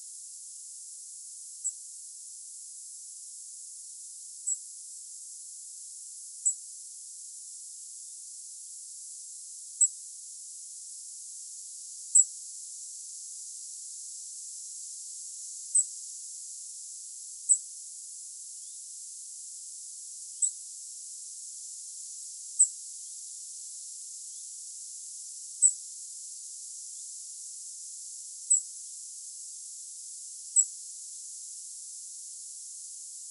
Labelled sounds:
Hawfinch (Coccothraustes coccothraustes)
- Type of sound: begging call